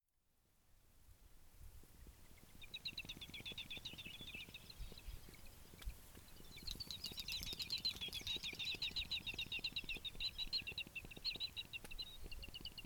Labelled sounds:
Great Snipe (Gallinago media)
- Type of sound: song
- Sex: male
- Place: Levanger, Nord-Trøndelag, Norway
- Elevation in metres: 460
- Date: 2015-06-22 01:00
- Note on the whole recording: 10-12 birds lekking